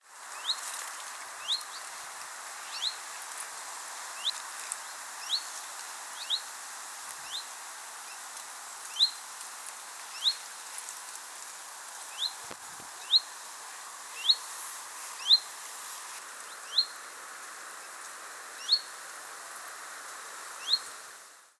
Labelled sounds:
Common Chiffchaff (Phylloscopus collybita)
- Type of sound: call
- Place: Calçada de Monte Castro, São Vicente, Braga, Portugal
- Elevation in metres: 180
- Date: 2022-01-26 12:33